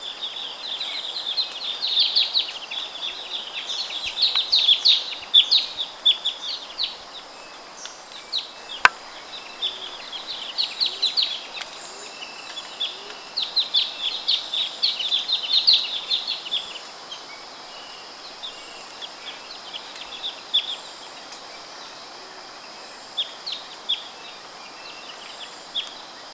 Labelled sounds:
Guadalcanal White-eye (Zosterops oblitus)
- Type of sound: call